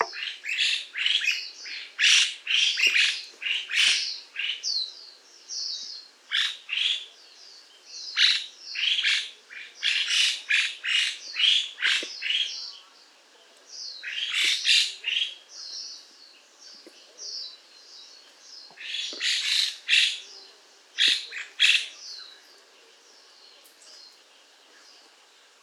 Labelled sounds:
Greater Necklaced Laughingthrush (Pterorhinus pectoralis)
- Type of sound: call
- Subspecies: picticollis
- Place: Pak Sha O, Sai Kung District, New Territories, Hong Kong, China
- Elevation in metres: 70
- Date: 2019-12-18 11:00
- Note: Flock in evergreen broadleaf secondary woodland. Normalised, 8dB NR, 12dB HP 500Hz